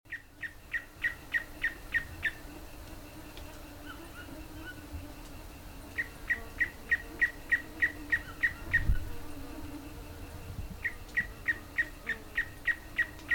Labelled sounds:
Southern White-fringed Antwren (Formicivora grisea)